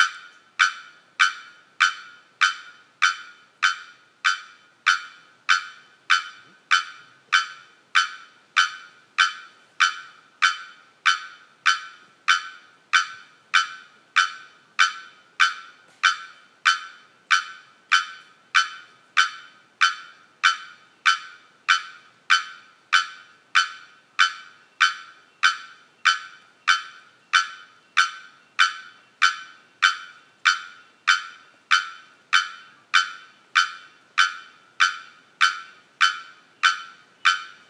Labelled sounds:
Bearded Bellbird (Procnias averano)
- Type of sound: song